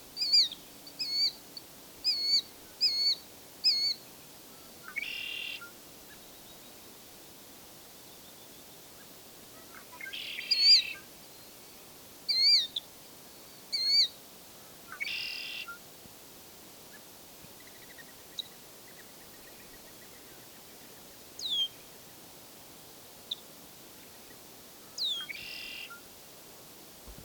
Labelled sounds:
Killdeer (Charadrius vociferus)
- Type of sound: call
- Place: Railroad Rd wetland, Carbon County, Montana, United States
- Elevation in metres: 1400
- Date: 2017-05-19 13:13